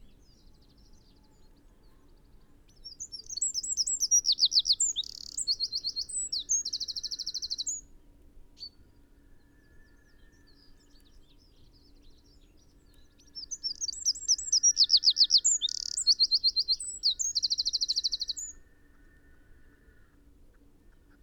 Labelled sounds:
Eurasian Wren (Troglodytes troglodytes)
- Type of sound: song
- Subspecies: troglodytes
- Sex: male
- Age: adult
- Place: Ryedale District (near West Lutton), North Yorkshire, England, United Kingdom
- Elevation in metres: 90
- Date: 2021-04-03 07:16